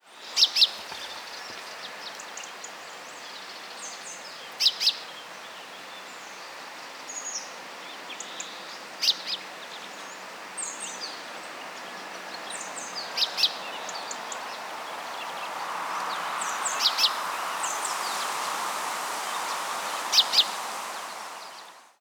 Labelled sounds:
Common Chaffinch (Fringilla coelebs)
- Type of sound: call
- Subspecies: spodiogenys
- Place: Teboursouk, Beja, Tunisia
- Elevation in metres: 220
- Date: 2016-02-05 09:50